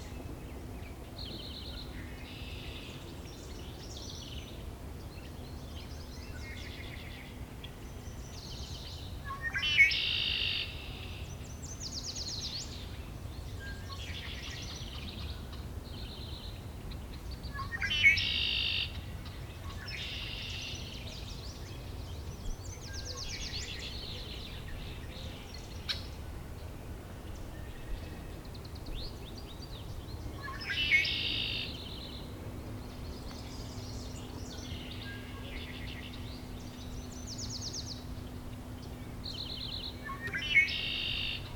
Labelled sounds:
Red-winged Blackbird (Agelaius phoeniceus)